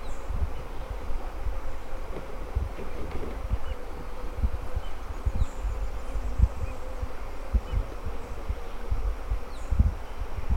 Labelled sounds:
Black-and-white Hawk-Eagle (Spizaetus melanoleucus)
- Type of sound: call